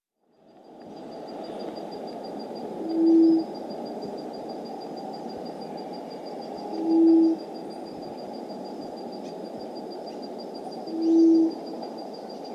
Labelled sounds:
White-throated Quail-Dove (Zentrygon frenata)
- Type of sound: song
- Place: Abra Patricia road, San Martín, Peru
- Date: 2008-01-04 12:00
- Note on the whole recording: ID certainty 100%. (Archiv. tape 526 side A track 34 seq. A)